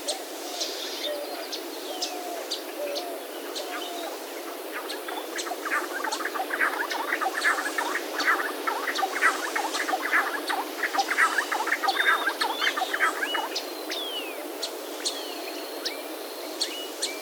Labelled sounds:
Giant Wren (Campylorhynchus chiapensis)